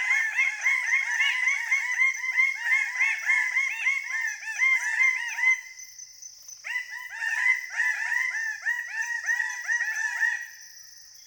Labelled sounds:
Red Bird-of-paradise (Paradisaea rubra)
- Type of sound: song